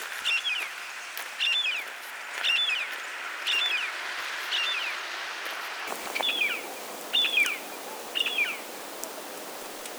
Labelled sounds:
Snow Partridge (Lerwa lerwa)
- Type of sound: call
- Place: Sela pass area, Arrunachal Pradesh, India
- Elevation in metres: 3800
- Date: 2017-02-28 06:50
- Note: 8 birds together, a few of them calling. Open slopes above tree line at 3800m